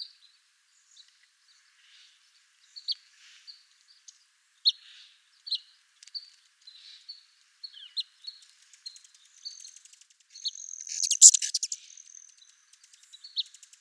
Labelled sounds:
Hammond's Flycatcher (Empidonax hammondii)
- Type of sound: call